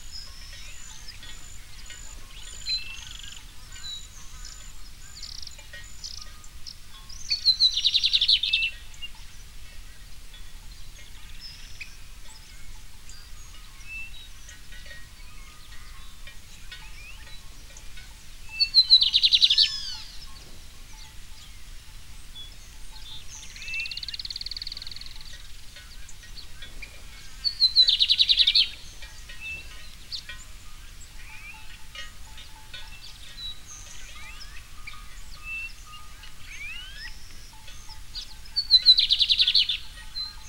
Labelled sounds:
Lined Seedeater (Sporophila lineola)
- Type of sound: song